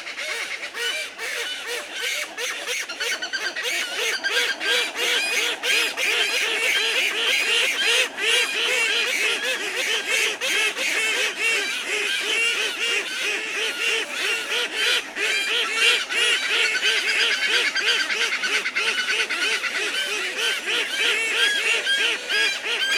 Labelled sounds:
Westland Petrel (Procellaria westlandica)